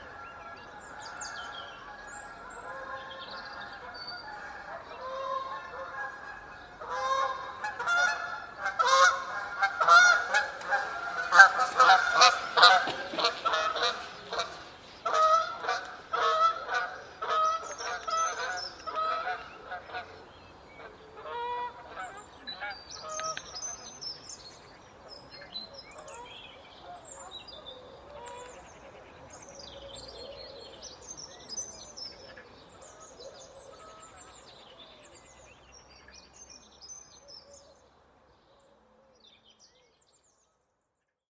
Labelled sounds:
Canada Goose (Branta canadensis)
- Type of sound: flight call